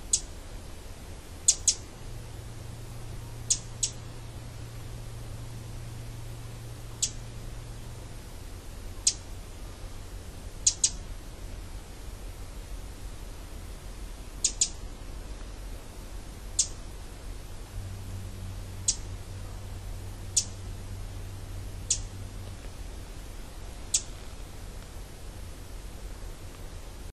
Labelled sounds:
Pacific Wren (Troglodytes pacificus)
- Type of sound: call